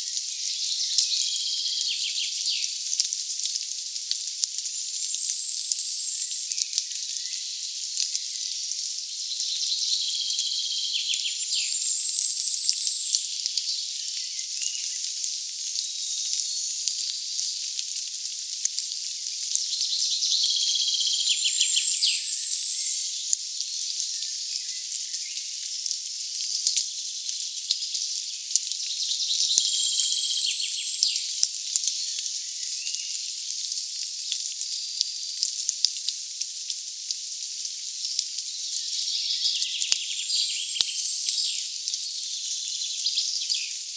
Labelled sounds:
Common Firecrest (Regulus ignicapilla)
- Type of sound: song?/call?